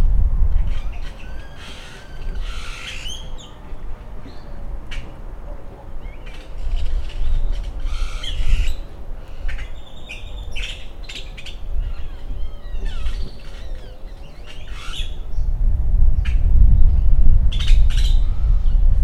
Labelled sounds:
Great-tailed Grackle (Quiscalus mexicanus)